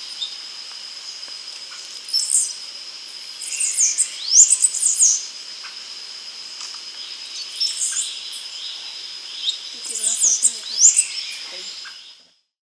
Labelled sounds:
Bananaquit (Coereba flaveola)
- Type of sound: song